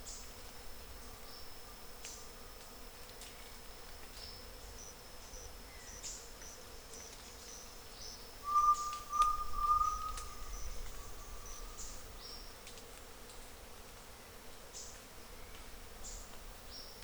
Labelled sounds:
Undulated Tinamou (Crypturellus undulatus)
- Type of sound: song